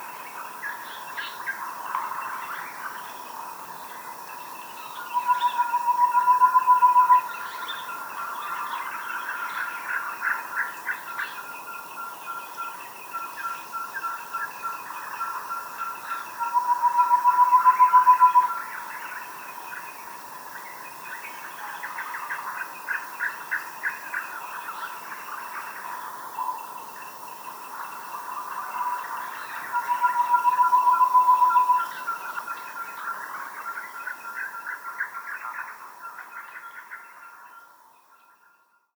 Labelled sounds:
Blue-headed Crested Flycatcher (Trochocercus nitens)
- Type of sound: song